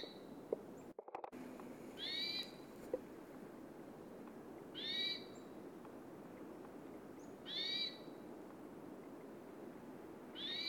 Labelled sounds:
Hermit Thrush (Catharus guttatus)
- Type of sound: call